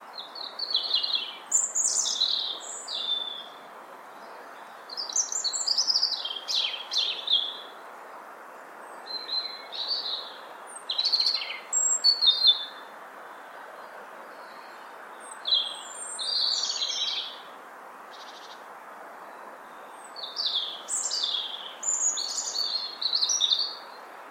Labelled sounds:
European Robin (Erithacus rubecula)
- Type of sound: call
- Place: Harelbeke, West Flanders, Flanders, Belgium
- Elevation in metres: 10
- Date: 2015-03-18 07:00